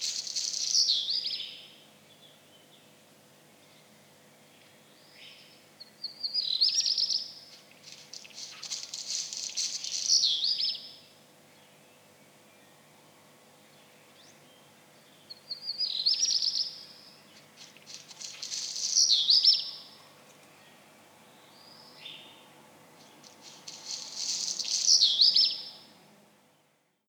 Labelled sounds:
Black Redstart (Phoenicurus ochruros)
- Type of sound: song